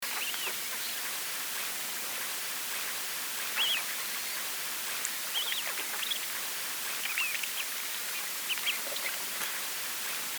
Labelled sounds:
Chestnut-banded Plover (Charadrius pallidus)
- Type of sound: flight call
- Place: Lake Manyara National Park, road loop to lake, Babati, Arusha, Tanzania
- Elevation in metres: 950
- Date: 2017-10-31 14:56